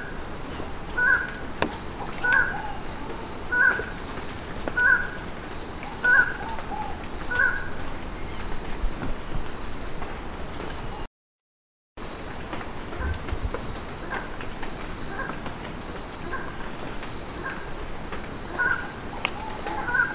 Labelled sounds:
Highland Tinamou (Nothocercus bonapartei)
- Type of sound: song